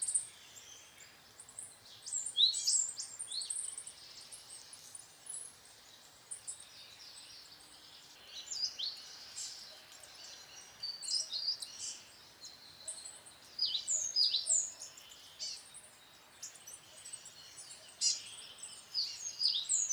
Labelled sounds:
Yellow-bellied Tit (Pardaliparus venustulus)
- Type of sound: song